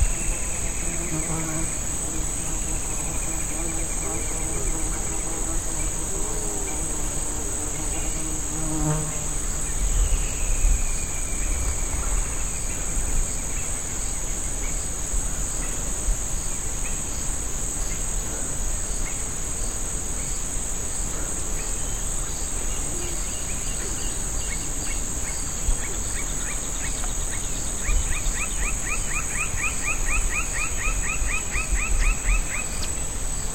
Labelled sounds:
Lineated Woodpecker (Dryocopus lineatus)
- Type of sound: song